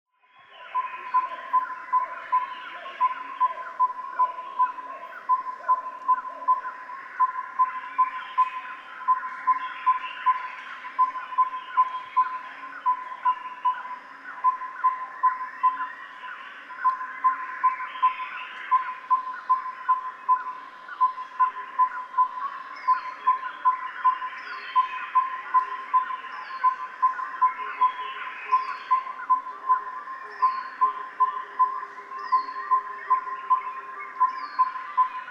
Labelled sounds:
Yellow-rumped Tinkerbird (Pogoniulus bilineatus)